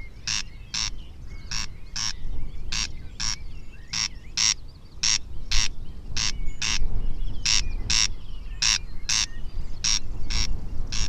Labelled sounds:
Corn Crake (Crex crex)
- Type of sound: song